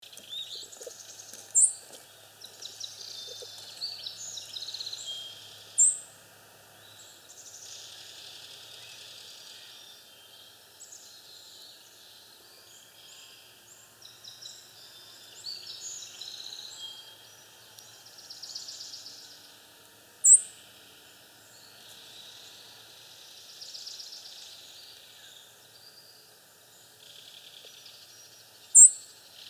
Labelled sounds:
Red Fox Sparrow (Passerella iliaca)
- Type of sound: call
- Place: Lake Bemidji State Park, Beltrami, Minnesota, United States
- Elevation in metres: 420
- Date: 2013-05-06 10:36
- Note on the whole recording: Calls from a bird that had been feeding in grass along the path and was flushed. It perched about 3m up in a tree along the path and gave this high call. This vocalization corresponds to the Sip call mentioned in BNA. Recorded with Sennheiser ME66. Filtered below about 5kHz